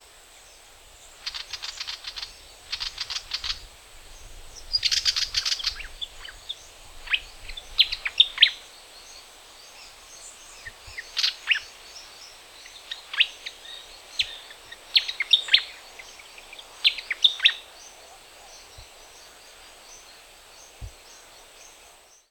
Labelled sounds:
Willie Wagtail (Rhipidura leucophrys)
- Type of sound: call, song
- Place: North Maleny, Sunshine Coast Regional, Queensland, Australia
- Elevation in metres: 240
- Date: 2017-01-07 08:00
- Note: Edge of Lake Baroon - a man-made dam